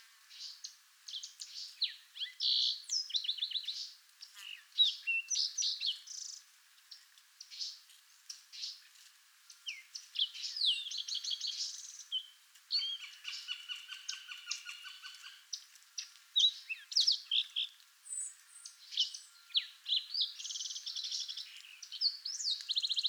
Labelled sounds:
Green-tailed Towhee (Pipilo chlorurus)
- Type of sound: song